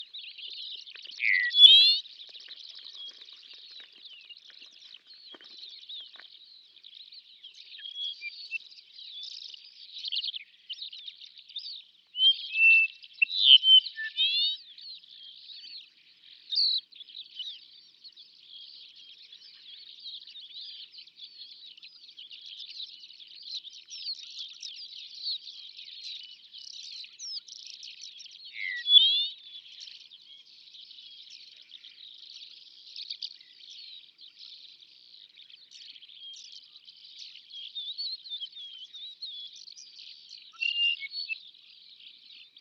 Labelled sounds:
Dupont's Lark (Chersophilus duponti)
- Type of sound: flight call, song
- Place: Campo de Belchite (near Codo), Zaragoza, Aragon, Spain
- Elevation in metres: 260
- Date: 2022-05-19 06:00